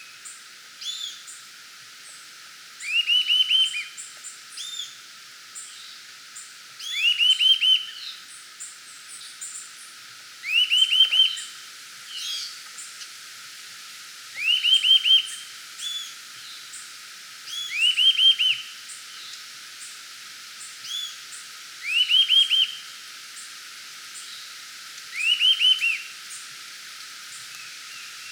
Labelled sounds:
Sibilant Sirystes (Sirystes sibilator)
- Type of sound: song